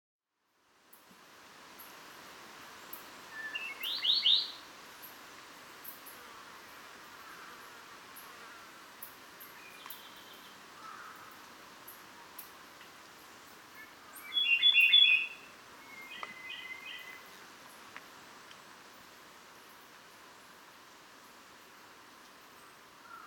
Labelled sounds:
Ryukyu Robin (Larvivora komadori)
- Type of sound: song
- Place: Amami National forest, north part of Amami, Japan
- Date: 2015-05-30 13:00